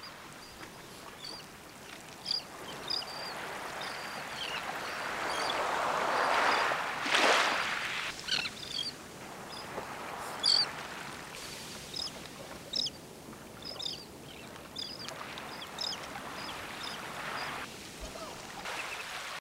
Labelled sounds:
Lesser Crested Tern (Thalasseus bengalensis)